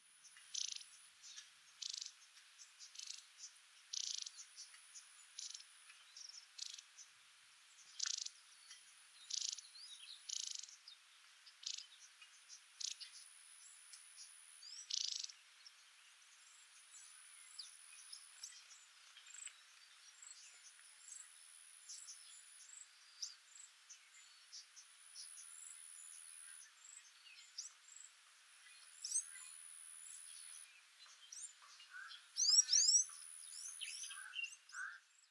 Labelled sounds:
Blue Waxbill (Uraeginthus angolensis)
- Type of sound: call
- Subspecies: angolensis
- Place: Nsele, Kinshasa, Congo (Democratic Republic)
- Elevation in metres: 280
- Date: 2016-05-28 10:00
- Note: Two types of calls ("prrrt" calls while feeding on the ground, and high-pitched contact calls after it flew off and landed on a fence)